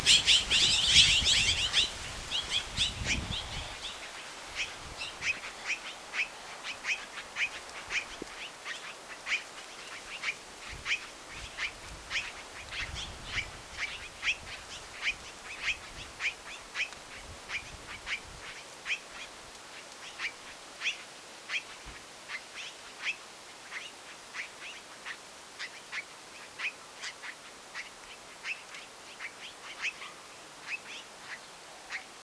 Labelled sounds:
Mexican Jay (Aphelocoma wollweberi)
- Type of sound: call
- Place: Sunny Flat CG, Cave Creek Canyon, Cochise Co., Arizona, United States
- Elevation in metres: 1600
- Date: 2018-02-27 08:52
- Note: Recording amplified. High pass filter 6bd